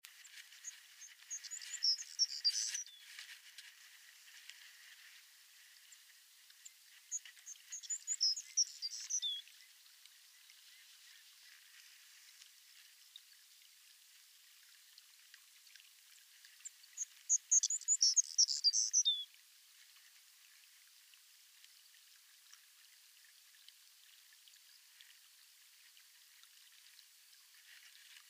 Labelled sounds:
Savannah Sparrow (Passerculus sandwichensis)
- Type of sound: song
- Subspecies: rostratus
- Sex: male
- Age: adult
- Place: Tidal Channel and salt works N of El Golfo de Santa Clara, Sonora, Mexico
- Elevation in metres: 0
- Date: 2021-05-16 12:36
- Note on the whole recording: songs, some of which I could hear faintly across the wide tidal channel in breezy conditions, but better than most of my recordings; multiple birds in view, no ability to tell how many were singing, but all of the recording involving the same few; still much problem holding the parabola steady during gusts; quality from A to E; often the only note I could hear was the terminal note, which reminded me of Horned Lark; from birds perched up on short salt grass; interval shortened at 1:30 to remove 21 seconds of partial annotation, and at 2:48 to remove 28 seconds; some of the best songs are after 3:47 and 4:53 to 7:58; interval altered at 4:14 for more from the same few birds; some 80+ birds present in the area I could scan